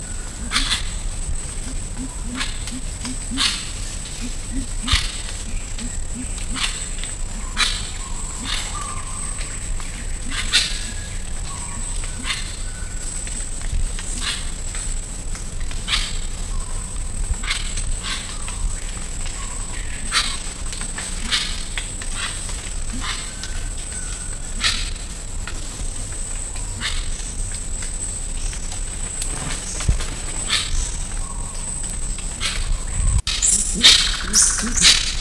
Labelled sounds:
Grey-winged Trumpeter (Psophia crepitans)
- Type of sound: call
- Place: Km 85 area, Bolivar, Venezuela
- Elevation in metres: 100
- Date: 1994-10-21 08:45
- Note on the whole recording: ID certainty 100%. (Archiv. tape 14 side A track 23 seq. A)